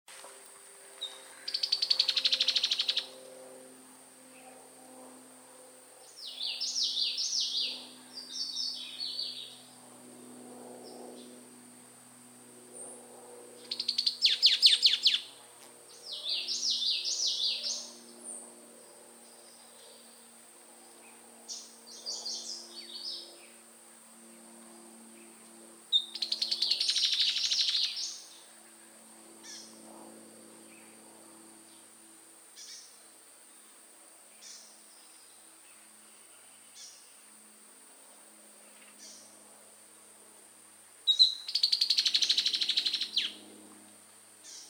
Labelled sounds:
Abert's Towhee (Melozone aberti)
- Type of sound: song
- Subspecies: aberti
- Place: Las Cienegas National Conservation Area (Empire Gulch), Pima County, Arizona, United States
- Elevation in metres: 1400
- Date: 2011-08-19 10:09
- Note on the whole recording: this song type is novel for me (but I don't live with this species); div cut, 1st part; Individual No 2, 5th cut; [previously used subspecies 'vorhiesi' used by Phillips et al. not used by IOC now]